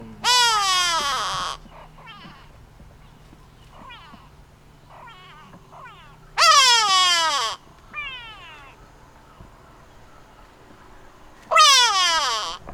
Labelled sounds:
Grey Go-away-bird (Crinifer concolor)
- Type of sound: call
- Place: Kruger NP, South Africa
- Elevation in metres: 280
- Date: 2014-04-10 16:00